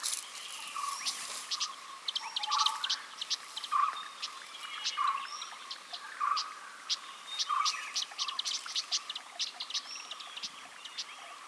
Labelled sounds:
Plain Prinia (Prinia inornata)
- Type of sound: call